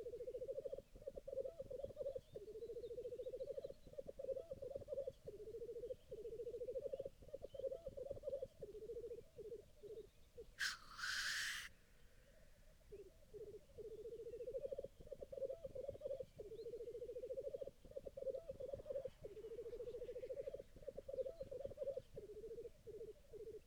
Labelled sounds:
Black Grouse (Lyrurus tetrix)